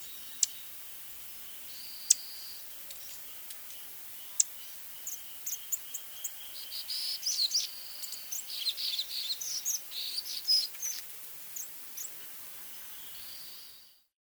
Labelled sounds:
Townsend's Warbler (Setophaga townsendi)